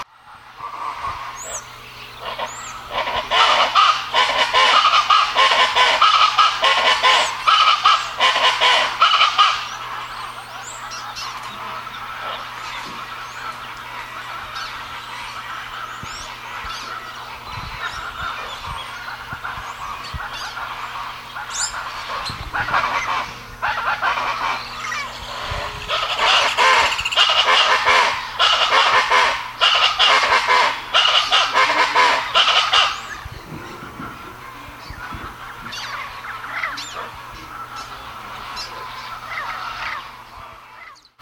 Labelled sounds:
Chaco Chachalaca (Ortalis canicollis)
- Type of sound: song
- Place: Pouso Alegro Pantanal, Brazil
- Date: 2010-09-11 07:25